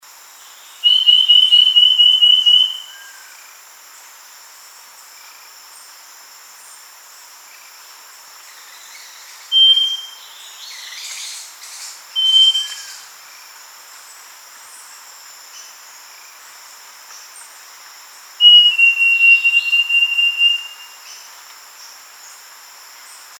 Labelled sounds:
Wing-banded Wren (Microcerculus bambla)
- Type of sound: song
- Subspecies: albigularis
- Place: Pacto Sumaco road, Napo, Ecuador
- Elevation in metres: 1450
- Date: 2005-08-27 16:00